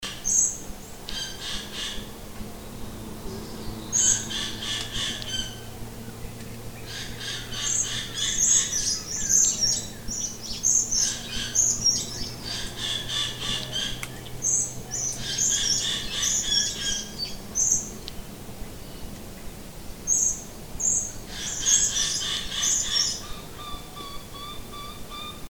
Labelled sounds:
Yellow-billed Lorikeet (Neopsittacus musschenbroekii)
- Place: Kumul Lodge, Enga province, Papua New Guinea
- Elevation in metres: 2800
- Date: 2019-07-27 06:30
- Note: Recorded with Wildlife Acoustic SM4 located about 1m above ground on edge of forest. Recorded as 16bit 48kHz wav file and converted to variable bit MP3. Sound normalized to -3dB and low frequency noise reduced